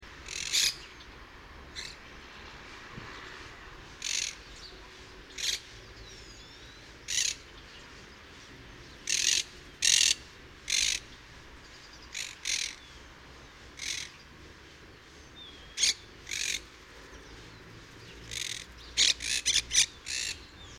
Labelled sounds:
Monk Parakeet (Myiopsitta monachus)
- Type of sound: call
- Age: adult
- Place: El Seminario, Mexico
- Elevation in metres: 2200
- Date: 2021-10-04 10:00